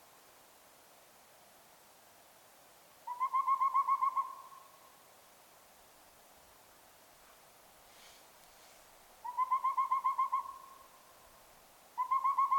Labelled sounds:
Boreal Owl (Aegolius funereus)
- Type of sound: song